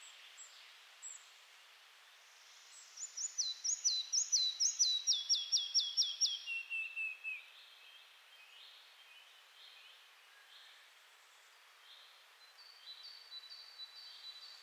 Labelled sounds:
Red-breasted Flycatcher (Ficedula parva)
- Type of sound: song
- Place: Frösåker, Västerås, Sweden
- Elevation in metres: 30
- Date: 2016-05-21 14:29